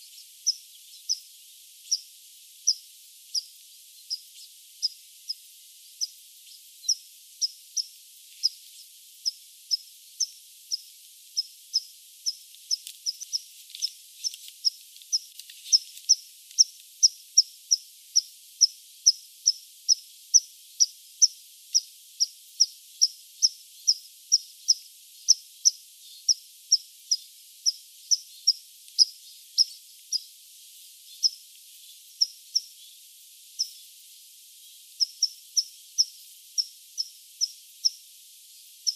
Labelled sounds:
Water Pipit (Anthus spinoletta)
- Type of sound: alarm call, flight call
- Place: Pyrénées National Park (near Bagnères-de-Bigorre), Hautes-Pyrénées, Midi-Pyrénées, France
- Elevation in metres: 2100
- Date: 2014-06-28 14:00
- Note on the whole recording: 4 birds where present. Alarm call or begging call ?